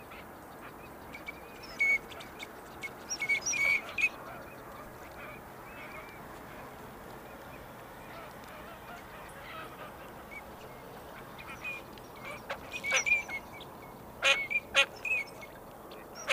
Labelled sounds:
Green-winged Teal (Anas carolinensis)
- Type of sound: call